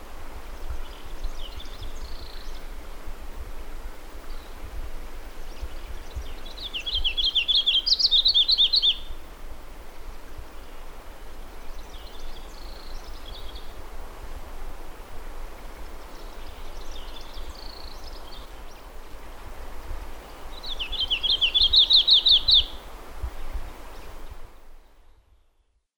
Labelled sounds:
Painted Whitestart (Myioborus pictus)
- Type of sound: song